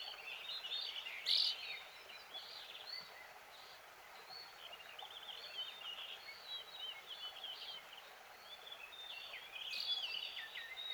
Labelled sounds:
Blue Rock Thrush (Monticola solitarius)